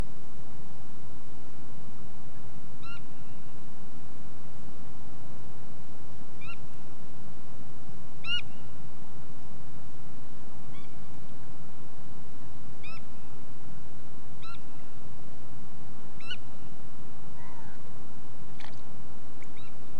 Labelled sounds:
Bar-tailed Godwit (Limosa lapponica)
- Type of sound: nocturnal flight call
- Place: Ballyvoge, Cork, County Cork, Ireland
- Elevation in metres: 50
- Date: 2021-10-20 02:00